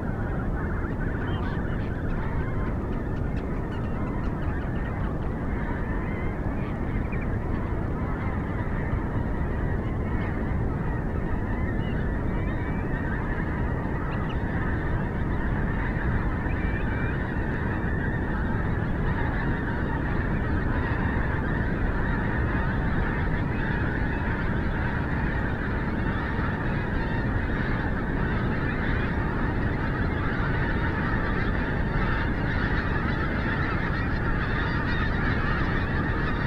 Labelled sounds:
Pink-footed Goose (Anser brachyrhynchus)